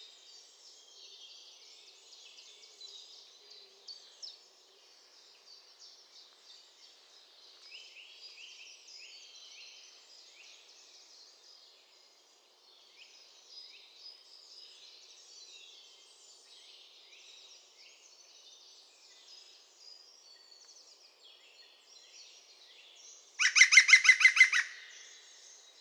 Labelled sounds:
European Green Woodpecker (Picus viridis)
- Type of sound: song